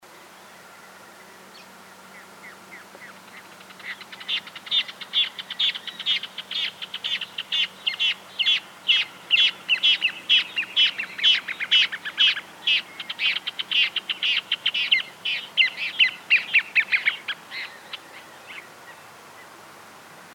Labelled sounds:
Caatinga Cacholote (Pseudoseisura cristata)
- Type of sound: duet, song, song in duet
- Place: Lagoa Grande, Pernambuco State, Brazil
- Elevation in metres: 400
- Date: 2001-11-16 16:35